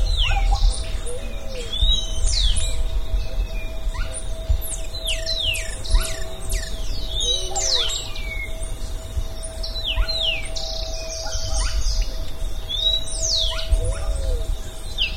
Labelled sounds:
Blackish Tapaculo (Scytalopus latrans)
- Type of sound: song